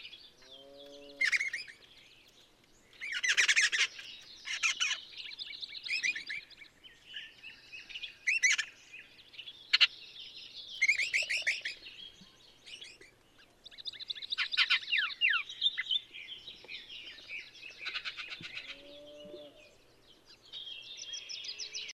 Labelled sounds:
Bullock's Oriole (Icterus bullockii)
- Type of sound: call